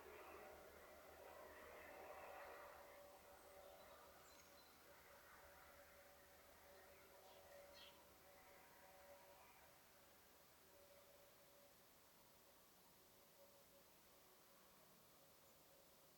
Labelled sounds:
Common Blackbird (Turdus merula)
- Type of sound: song